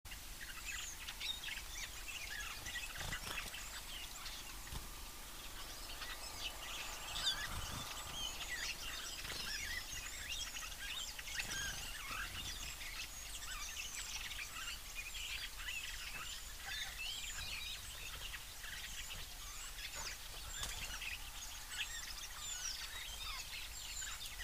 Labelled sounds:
Redwing (Turdus iliacus)
- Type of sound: call, subsong
- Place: cortijo los quejigares, sierra de las nieves, málaga, andalucía, Spain
- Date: 2016-02-02